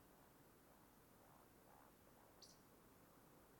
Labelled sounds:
Eurasian Woodcock (Scolopax rusticola)
- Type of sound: call, dawn song, flight call
- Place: Kinloch, Isle of Rum, Scotland, United Kingdom
- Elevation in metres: 10
- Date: 2021-04-04 05:31